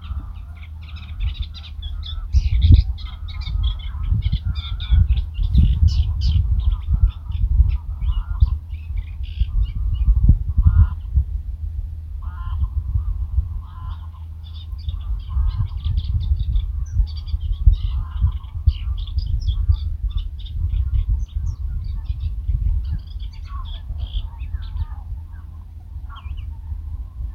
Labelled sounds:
Moustached Warbler (Acrocephalus melanopogon)
- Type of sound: song